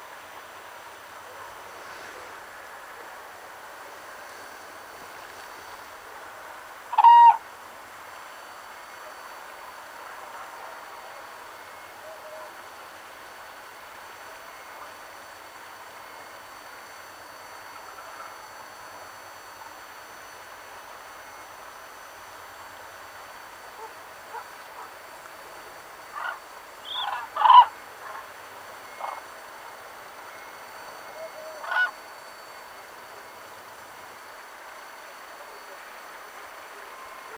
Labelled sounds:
Black-necked Crane (Grus nigricollis)
- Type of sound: call